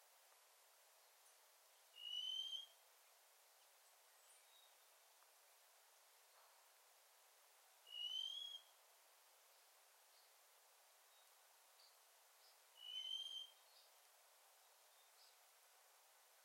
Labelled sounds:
Ruddy-capped Nightingale-Thrush (Catharus frantzii)
- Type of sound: call
- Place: Las Minas road, near Xalapa, Veracruz, Mexico
- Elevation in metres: 2323
- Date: 2010-05-22 19:16